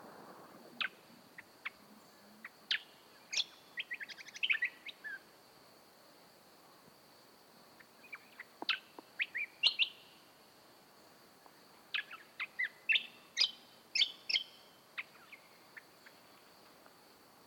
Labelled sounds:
Indonesian Honeyeater (Lichmera limbata)
- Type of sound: song
- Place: Waigete, Kabupaten Sikka, Nusa Tenggara Timur, Indonesia
- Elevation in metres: 1000
- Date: 1998-09-15 00:00